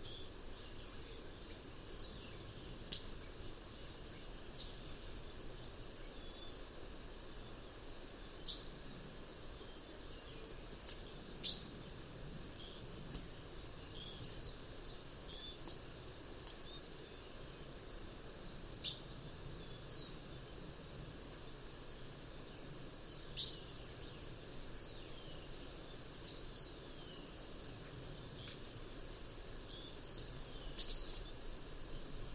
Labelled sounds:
Yellow-olive Flatbill (Tolmomyias sulphurescens)
- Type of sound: song